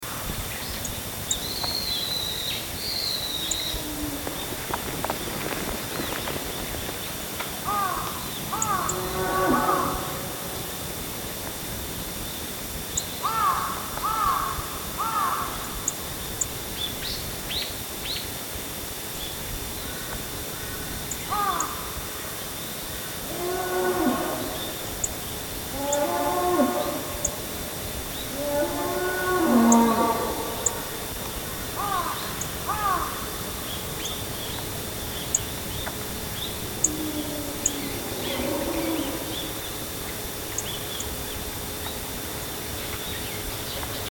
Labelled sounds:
Rustic Bunting (Emberiza rustica)
- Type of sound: call
- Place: Japan Tokyo, Honshu, Japan